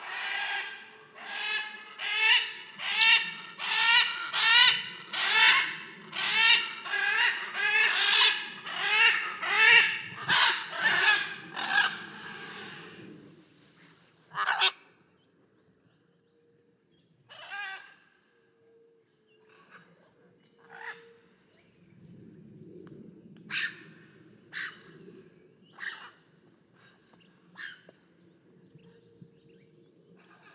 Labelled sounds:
Military Macaw (Ara militaris)
- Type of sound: call